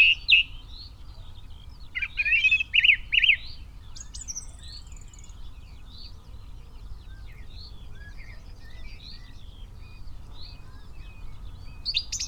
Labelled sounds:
Song Thrush (Turdus philomelos)
- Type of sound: song